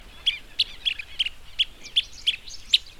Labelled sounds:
Collared Plover (Charadrius collaris)
- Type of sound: call
- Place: Mostardas area, Rio Grande do Sul, Brazil
- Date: 2005-08-03 08:30
- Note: ID certainty 100%. (Archiv. tape 379 side B track 29 seq. A)